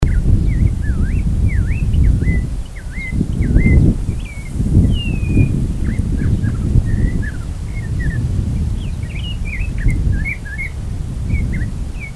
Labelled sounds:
Snowy-crowned Robin-Chat (Cossypha niveicapilla)
- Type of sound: song
- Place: Shai Hills Resource Reserve, Ghana
- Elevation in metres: 100
- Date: 2010-03-01
- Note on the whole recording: Two birds recorded in Shai Hills a bit windy